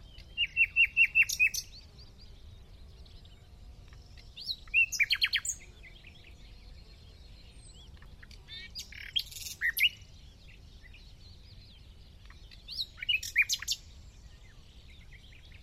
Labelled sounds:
Common Nightingale (Luscinia megarhynchos)
- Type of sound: song